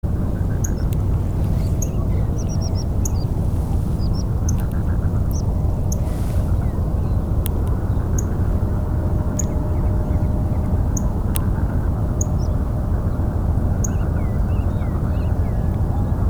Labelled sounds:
Buff-bellied Pipit (Anthus rubescens)
- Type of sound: flight call
- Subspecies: japonicus
- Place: Sibirtsevo, Chernigovskiy rayon, Primorskiy kray, Russian Federation
- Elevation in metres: 70
- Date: 2015-05-01 08:00